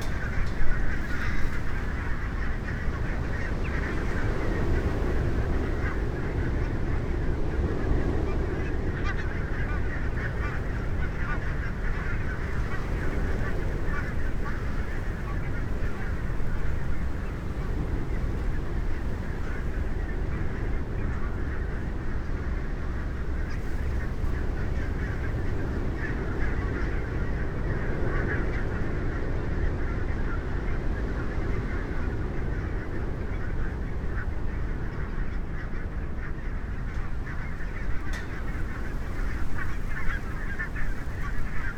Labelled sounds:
Barnacle Goose (Branta leucopsis)